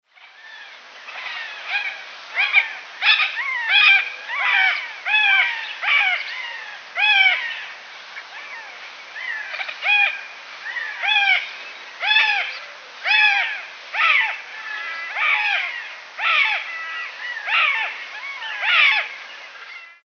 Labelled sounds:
Chimango Caracara (Milvago chimango)
- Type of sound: call
- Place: Saladillo-Cazon, Buenos Aires, Argentina